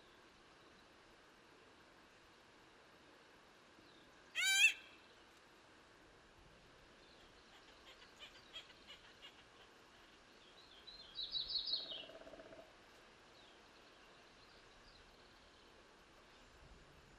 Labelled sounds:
Acorn Woodpecker (Melanerpes formicivorus)